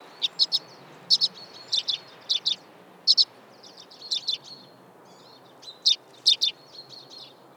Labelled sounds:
Lesser Redpoll (Acanthis cabaret)
- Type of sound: flight call
- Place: Harwood Forest, Northumberland, United Kingdom
- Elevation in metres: 300
- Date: 1996-05-18 11:00